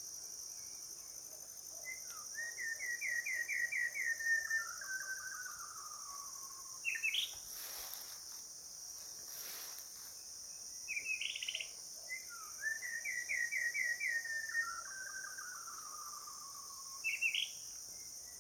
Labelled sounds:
White-browed Shama (Copsychus luzoniensis)
- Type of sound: song